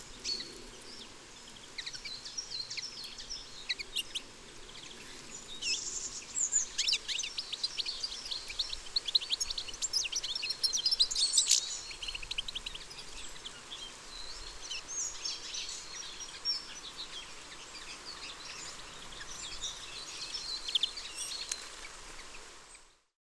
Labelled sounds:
Common Linnet (Linaria cannabina)
- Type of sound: song